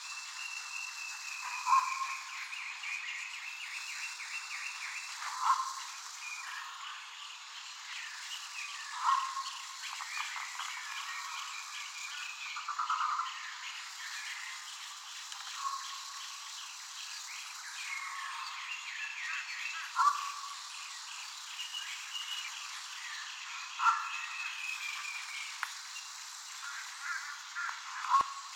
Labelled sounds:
Southern Banded Snake Eagle (Circaetus fasciolatus)
- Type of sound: call
- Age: adult
- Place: Cheringoma, Sofala, Mozambique
- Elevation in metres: 120
- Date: 2019-12-17 09:30
- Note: Distant call sounds like a dog barking at roughly every 5 seconds throughout this clip. It was recorded in tall sand forest in mid summer in the Coutadas of central Mozambique